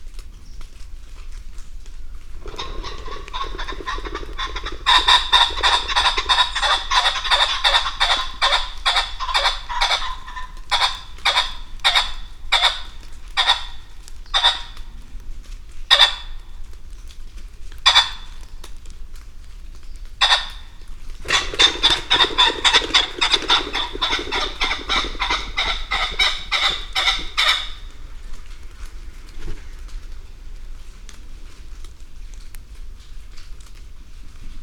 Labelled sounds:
Common Pheasant (Phasianus colchicus)
- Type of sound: alarm call, call, flight call, wing beats
- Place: Ryedale District (near West Lutton), North Yorkshire, England, United Kingdom
- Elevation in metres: 100
- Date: 2009-11-28 07:21